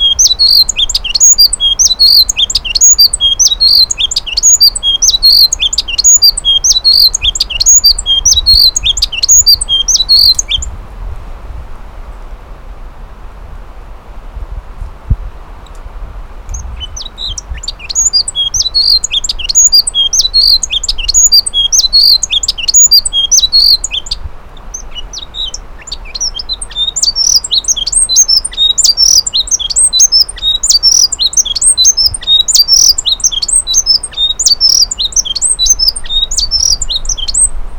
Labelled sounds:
Timberline Wren (Thryorchilus browni)
- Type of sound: song